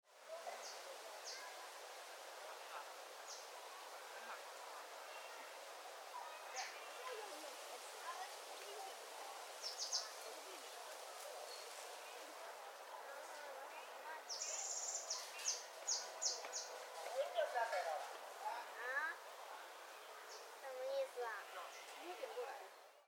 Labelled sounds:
Grey-headed Canary-flycatcher (Culicicapa ceylonensis)
- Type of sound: call
- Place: Shanghai Botanical Garden, China
- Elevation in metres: 10
- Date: 2021-04-18 13:00